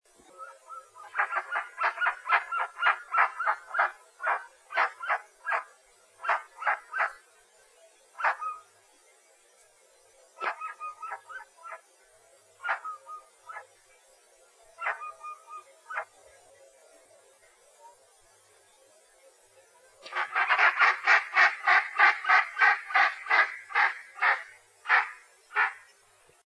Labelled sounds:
Yungas Guan (Penelope bridgesi)
- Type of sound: call
- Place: Río Arazayal, Orán, Salta -22.40, -64.25, Argentina
- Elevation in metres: 600
- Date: 1998-07-19 07:00
- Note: A trio of guans crossing a small river